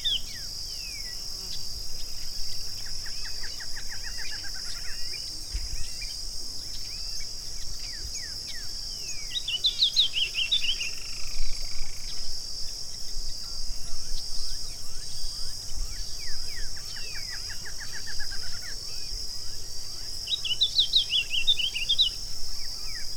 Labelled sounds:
Masked Yellowthroat (Geothlypis aequinoctialis)
- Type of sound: song